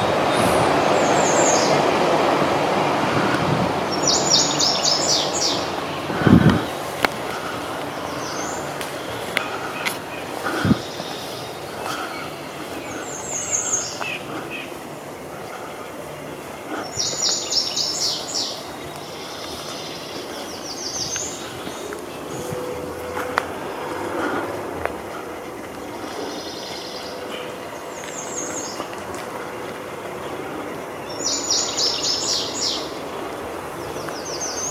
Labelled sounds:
American Goldfinch (Spinus tristis)
- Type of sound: song
- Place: UW-Lakeshore Nature Preserve - Bill's Woods, United States
- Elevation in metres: 260
- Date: 2020-06-24 11:00
- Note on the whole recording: Unobserved, coming from tops of deciduous trees. Bird moving around the perimeter of a specific area. Previously identified as possible Indigo Bunting. American Goldfinch observed singing the same song in the same location on 6/26/20